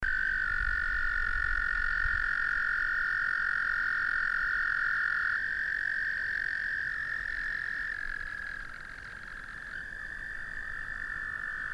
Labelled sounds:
American Toad (Anaxyrus americanus)
- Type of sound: advertisement call
- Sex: male
- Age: adult
- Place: Brinton Brook Sanctuary, Croton, New York, United States
- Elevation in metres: 20
- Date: 2014-04-12 18:30
- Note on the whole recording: Chorus; many seen in the water. Calling had attracted a snapping turtle, and we saw it grab and eat a couple of individuals